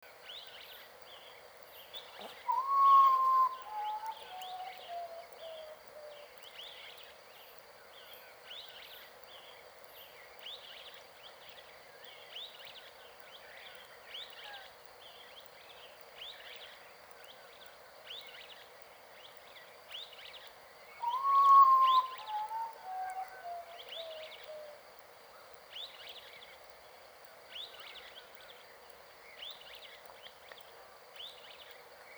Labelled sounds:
Common Potoo (Nyctibius griseus)
- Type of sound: song
- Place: Bertioga, São Paulo, Brazil
- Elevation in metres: 10
- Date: 2021-11-06 04:30